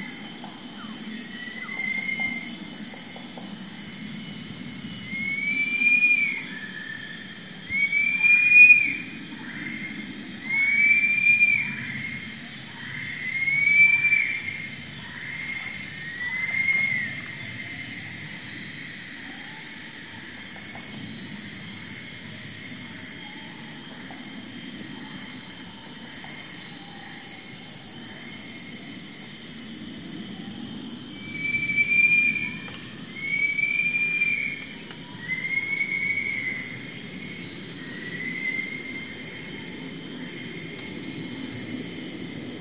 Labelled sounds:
Crested Partridge (Rollulus rouloul)
- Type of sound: song